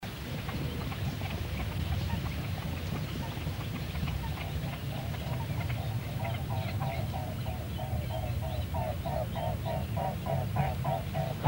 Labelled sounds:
Mute Swan (Cygnus olor)
- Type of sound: wing noise of 3 adults in flight
- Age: adult
- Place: ponds 1.5 km WSW Stege, Denmark
- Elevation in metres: 2
- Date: 2009-05-13